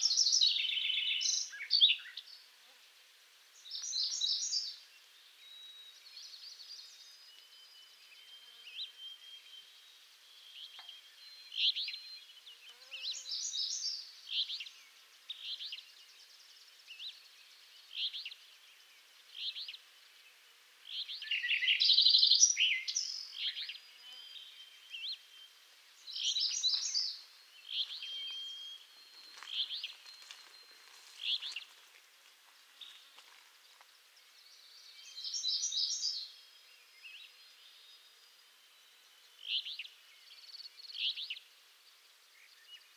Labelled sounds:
Lincoln's Sparrow (Melospiza lincolnii)
- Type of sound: song